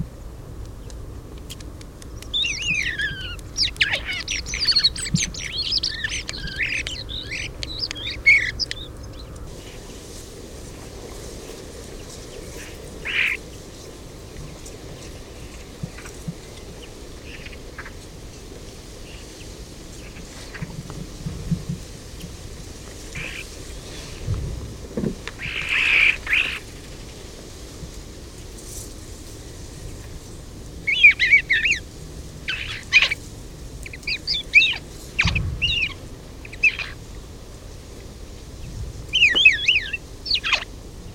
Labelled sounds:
Common Starling (Sturnus vulgaris)
- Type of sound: song